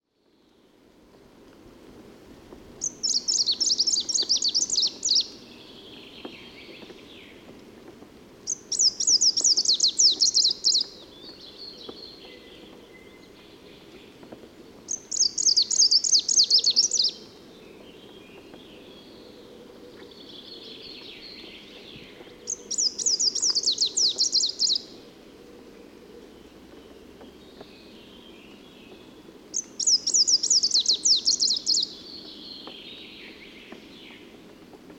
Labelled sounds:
Greenish Warbler (Phylloscopus trochiloides)
- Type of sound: song
- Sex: male
- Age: adult
- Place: Haninge Municipality, Stockholms län, Sweden
- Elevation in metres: 50
- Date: 2023-06-18 06:00